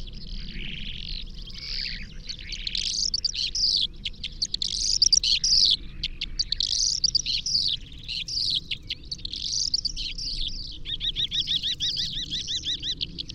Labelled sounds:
Calandra Lark (Melanocorypha calandra)